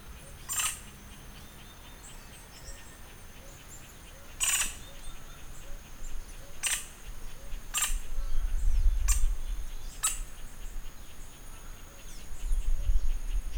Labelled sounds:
Crimson-crested Woodpecker (Campephilus melanoleucos)
- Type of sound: song